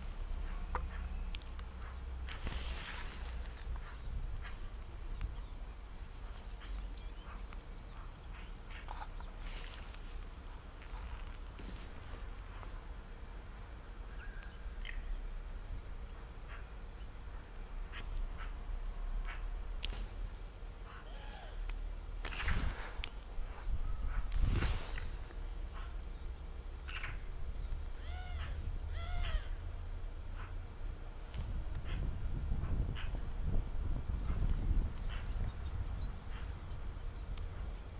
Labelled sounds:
Eurasian Magpie (Pica pica)